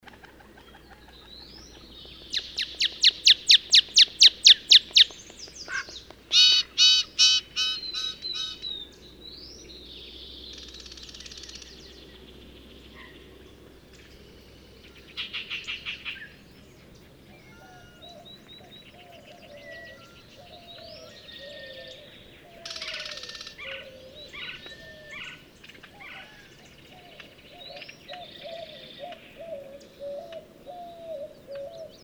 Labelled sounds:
Yellow-breasted Chat (Icteria virens)
- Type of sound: flight song
- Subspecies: auricollis
- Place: San Bernardino National Wildlife Refuge, Cochise County, Arizona, United States
- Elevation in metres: 1100
- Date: 2015-05-10 07:11
- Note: one flight song with audible wingbeats, then brief song from a more distant perch